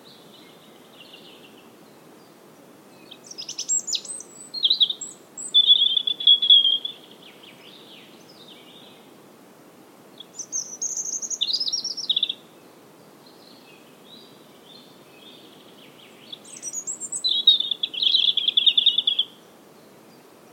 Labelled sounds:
European Robin (Erithacus rubecula)
- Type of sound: song